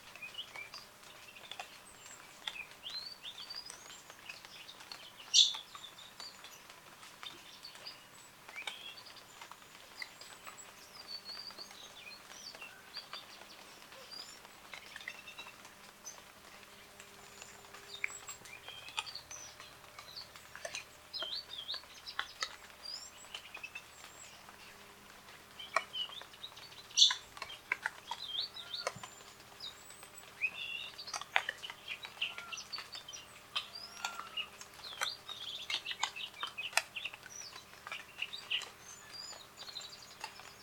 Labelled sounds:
Brown-streaked Flycatcher (Muscicapa williamsoni)
- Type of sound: subsong
- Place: Sandfire Roadhouse, Shire of Broome, Western Australia, Australia
- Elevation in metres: 30
- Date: 2020-10-14 06:29
- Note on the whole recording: Vagrant bird (first record for Australia); confirmed by DNA sequence from analysis of faeces (DNA extraction undertaken at Australian Centre for Wildlife Genomics, Australian Museum; sequence matching completed at Avian Evolution Lab at National University of Singapore). Presumed juvenile. Present in small mango orchard at Sandfire Roadhouse. Clicking noises in background are waterdrops (dew) falling off leaves and hitting leaf litter. Recording amplified, with minor noise removal. Constant warbling throughout is the flycatcher, with occasional loud calls from Brown Honeyeater (e.g. 0:05, 0:27)